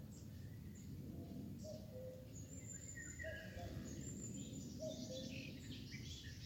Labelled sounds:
Common Cuckoo (Cuculus canorus)
- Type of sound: song
- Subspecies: canorus
- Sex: male
- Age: adult
- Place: Płaza Dolna II. (near Płaza), Powiat chrzanowski, Małopolskie, Poland
- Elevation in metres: 360
- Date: 2021-05-23 11:59